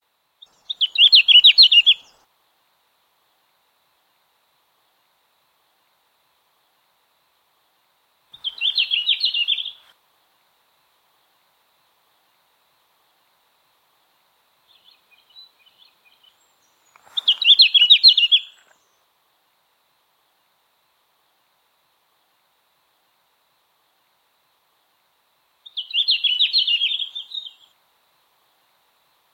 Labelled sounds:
Red-flanked Bluetail (Tarsiger cyanurus)
- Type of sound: song
- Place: Ruka, Kuusamo, Finland
- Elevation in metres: 360
- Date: 2012-06-20 07:00